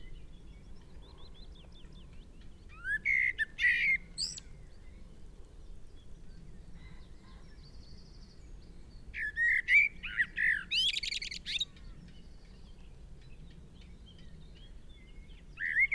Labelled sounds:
Common Blackbird (Turdus merula)
- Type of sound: song
- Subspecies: merula
- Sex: male
- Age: adult
- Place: Ryedale District (near West Lutton), North Yorkshire, England, United Kingdom
- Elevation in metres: 100
- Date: 2022-05-11 06:39